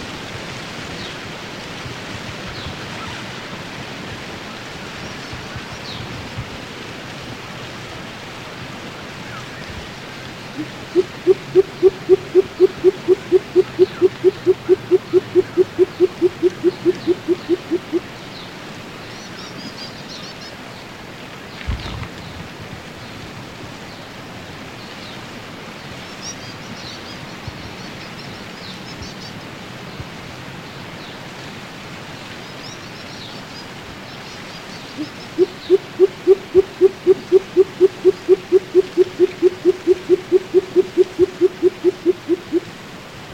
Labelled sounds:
Kai Coucal (Centropus spilopterus)
- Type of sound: song